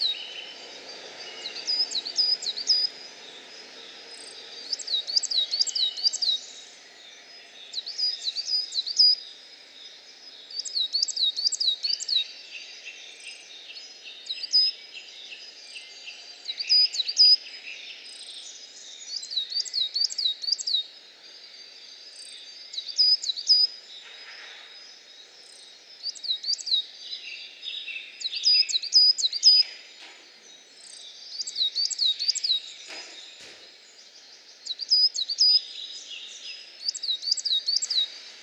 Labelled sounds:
Coal Tit (Periparus ater)